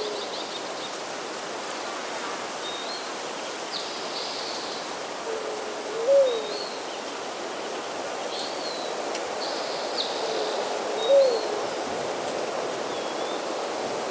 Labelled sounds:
Mourning Dove (Zenaida macroura)
- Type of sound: call